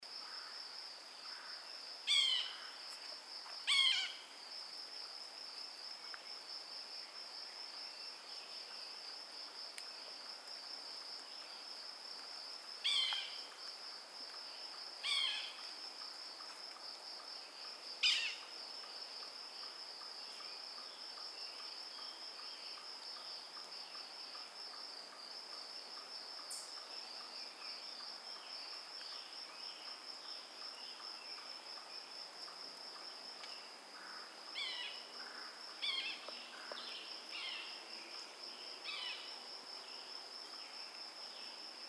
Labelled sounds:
Yellow-bellied Sapsucker (Sphyrapicus varius)
- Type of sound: call
- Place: Wildcat Mountain WMA, Morris Co, NJ, United States
- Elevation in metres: 280
- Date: 2012-05-12 10:25